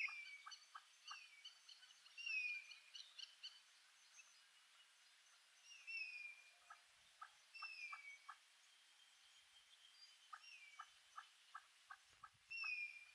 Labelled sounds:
African Grey Hornbill (Lophoceros nasutus)
- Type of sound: call